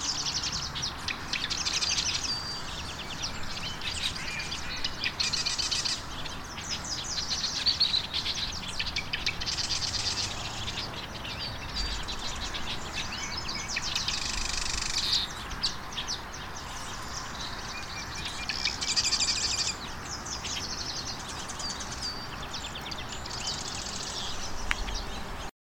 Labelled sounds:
Violet-green Swallow (Tachycineta thalassina)
- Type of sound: call